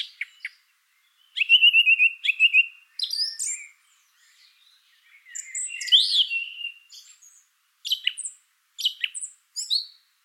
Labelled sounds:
Song Thrush (Turdus philomelos)
- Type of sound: song